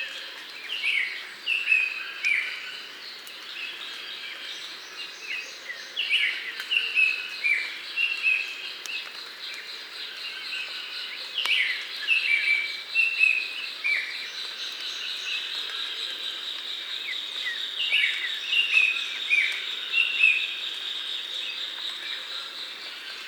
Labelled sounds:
Red-crowned Ant Tanager (Habia rubica)
- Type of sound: song